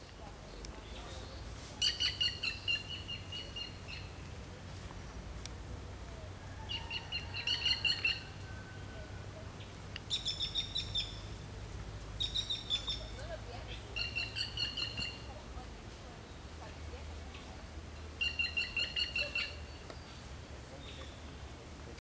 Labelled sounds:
Green Jay (Cyanocorax luxuosus)
- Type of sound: call
- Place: Camalote, Santa Barbara, Honduras
- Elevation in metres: 440
- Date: 2012-08-25 10:00